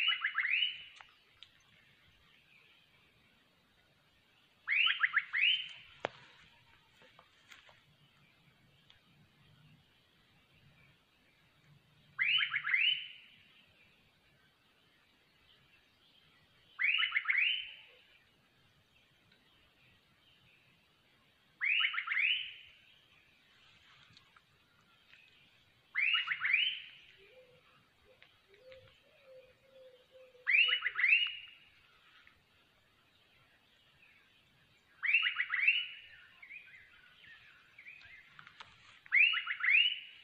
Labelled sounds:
Fülleborn's Boubou (Laniarius fuelleborni)
- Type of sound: song